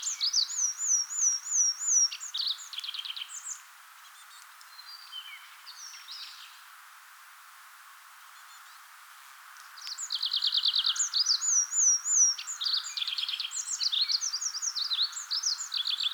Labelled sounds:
Olive-backed Pipit (Anthus hodgsoni)
- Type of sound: song